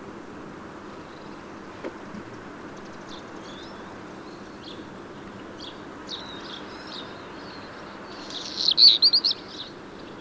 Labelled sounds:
Black Redstart (Phoenicurus ochruros)
- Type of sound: song